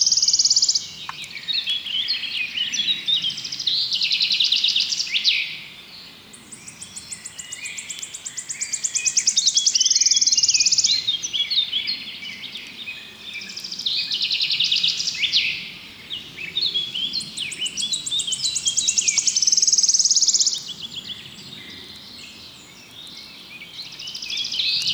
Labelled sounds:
Wood Warbler (Phylloscopus sibilatrix)
- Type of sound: song